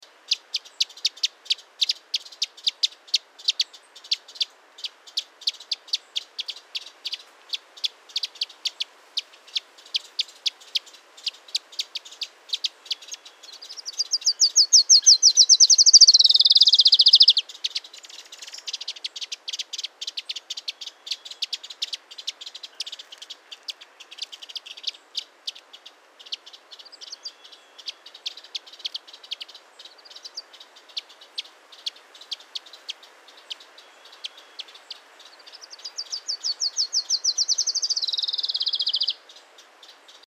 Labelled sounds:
Pale-legged Warbler (Myiothlypis signata)
- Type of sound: call, song
- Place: Abra Maruncunca, Puno, Peru
- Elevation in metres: 2050
- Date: 2009-11-08 07:45